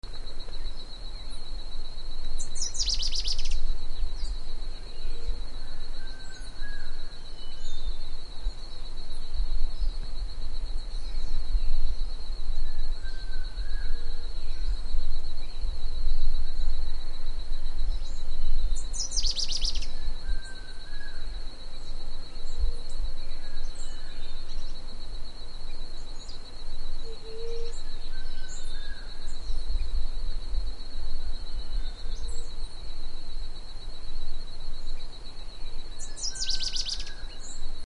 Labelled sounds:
Pale-headed Brushfinch (Atlapetes pallidiceps)
- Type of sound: song
- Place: Reserva Yunguilla, Azuay, Ecuador
- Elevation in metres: 1600
- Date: 2008-04-08 08:15